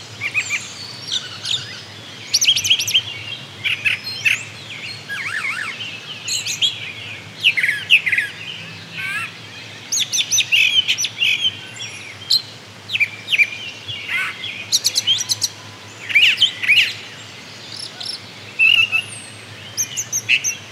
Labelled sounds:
Brown Thrasher (Toxostoma rufum)
- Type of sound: song